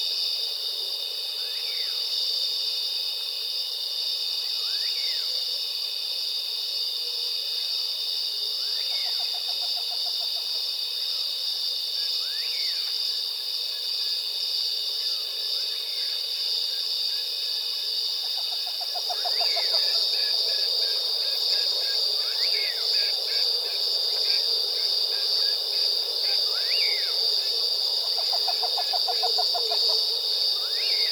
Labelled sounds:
Pacific Screech Owl (Megascops cooperi)
- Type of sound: song